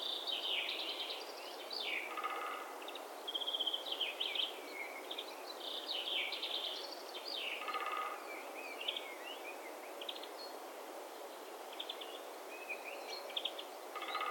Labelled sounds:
Great Spotted Woodpecker (Dendrocopos major)